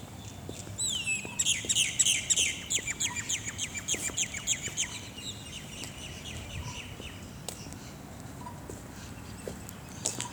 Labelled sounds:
Australian White Ibis (Threskiornis molucca)
- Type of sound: call